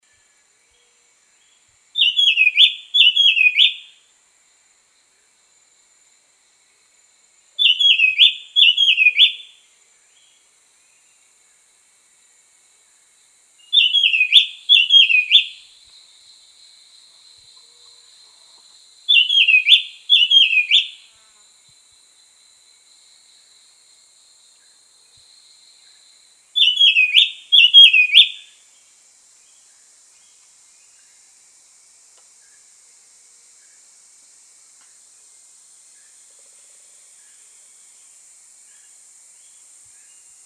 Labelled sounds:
White-breasted Wood Wren (Henicorhina leucosticta)
- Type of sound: song
- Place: RNA El Paujil, Colombia
- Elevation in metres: 200
- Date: 2014-03-02